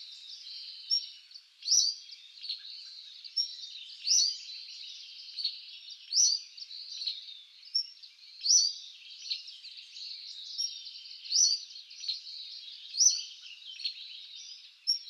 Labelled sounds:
Cordilleran Flycatcher (Empidonax occidentalis)
- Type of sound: dawn song